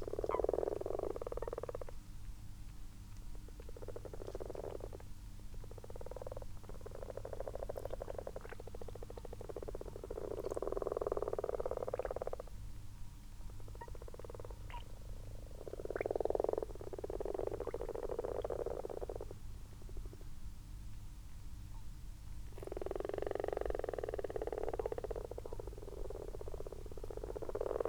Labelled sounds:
Common Frog (Rana temporaria)
- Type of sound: advertisement call